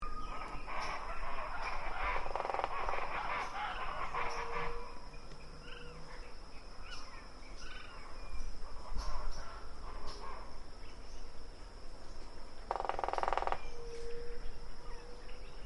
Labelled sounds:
Pale-crested Woodpecker (Celeus lugubris)
- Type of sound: drumming
- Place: Pantanal Wildlife Center, MT, Brazil
- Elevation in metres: 110
- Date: 2011-09-03 07:47
- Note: Two brief rapping samples. Habitat is tropical deciduous woodland